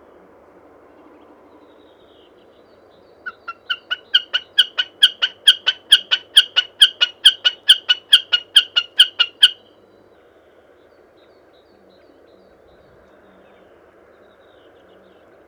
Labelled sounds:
Common Snipe (Gallinago gallinago)